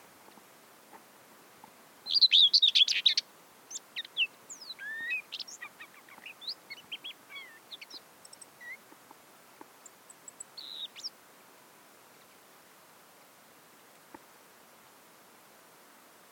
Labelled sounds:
Common Whitethroat (Curruca communis)
- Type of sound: song
- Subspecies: communis
- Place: Spurn Point, East Riding of Yorkshire, England, United Kingdom
- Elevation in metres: 0
- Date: 2019-05-18 12:10